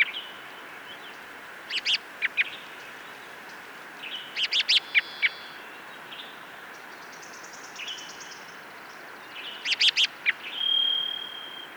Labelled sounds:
American Robin (Turdus migratorius)
- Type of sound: call